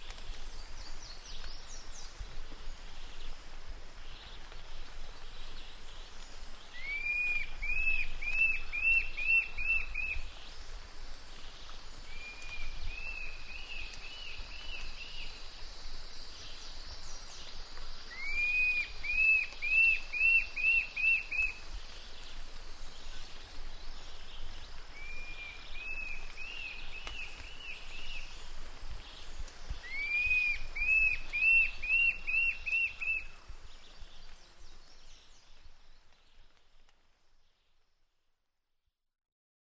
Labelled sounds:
Tufted Antshrike (Mackenziaena severa)
- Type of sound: song